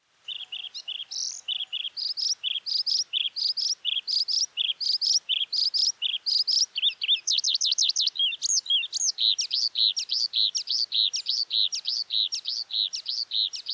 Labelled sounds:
Oriental Skylark (Alauda gulgula)
- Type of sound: song
- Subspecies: gulgula
- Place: Hat Kanxa, Vientiane Prefecture, Laos
- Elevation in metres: 170
- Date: 2024-03-03 08:30